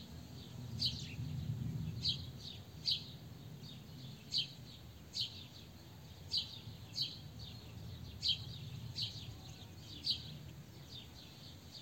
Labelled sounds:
House Sparrow (Passer domesticus)
- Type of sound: song